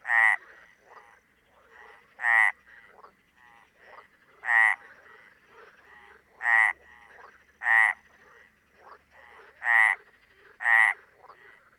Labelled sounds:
Mediterranean Tree Frog (Hyla meridionalis)
- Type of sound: advertisement call